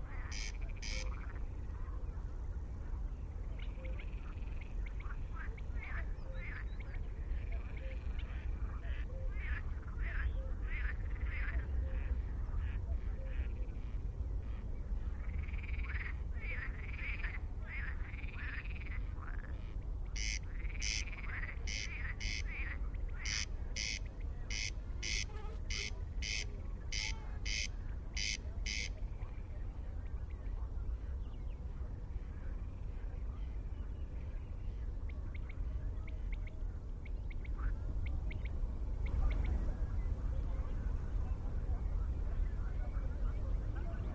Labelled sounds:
Corn Crake (Crex crex)
- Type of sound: song